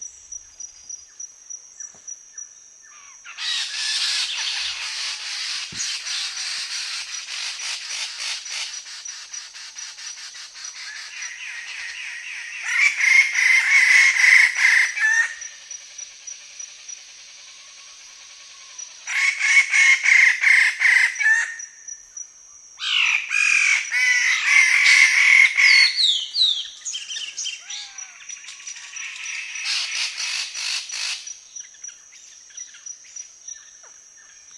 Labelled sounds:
Standardwing (Semioptera wallacii)